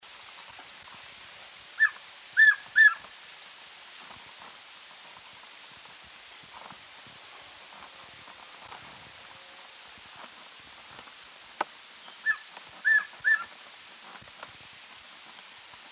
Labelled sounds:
Tawny Antpitta (Grallaria quitensis)
- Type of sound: song
- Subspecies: quitensis
- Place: Finca Indostan, sobre Vereda La Cascada, Anzoategui, Tolima, Colombia
- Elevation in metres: 3500
- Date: 1999-08-10 11:10